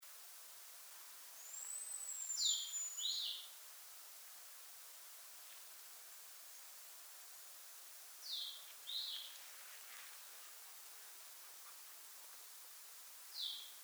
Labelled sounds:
Barred Fruiteater (Pipreola arcuata)
- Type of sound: song
- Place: Parque Natural Los Nevados, Colombia
- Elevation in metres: 3000
- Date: 2017-02-11 08:05
- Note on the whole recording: Habitat: primary forest, pasture